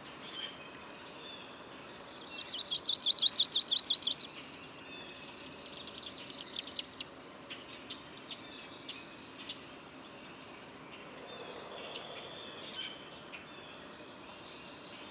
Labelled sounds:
Palm Warbler (Setophaga palmarum)
- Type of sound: song